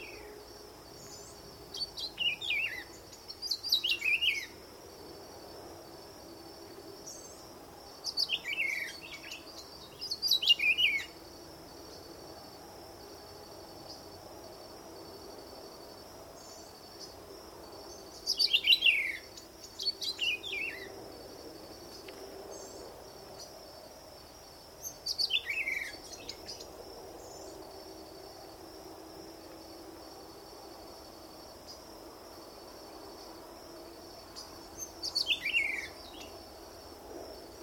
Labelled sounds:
Buff-throated Saltator (Saltator maximus)
- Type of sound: song